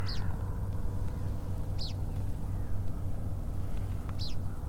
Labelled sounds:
Richard's Pipit (Anthus richardi)
- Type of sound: flight call
- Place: Roz-sur-Couesnon, Ille-et-Vilaine, Bretagne, France
- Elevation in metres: 0
- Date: 2019-12-03 12:00